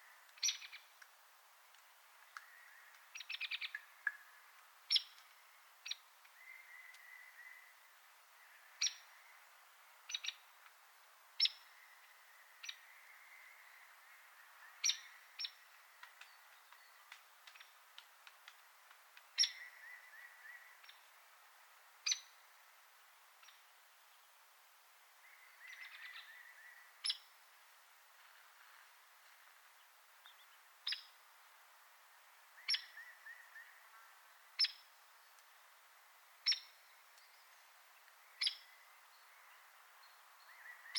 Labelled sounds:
Hairy Woodpecker (Leuconotopicus villosus)
- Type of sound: call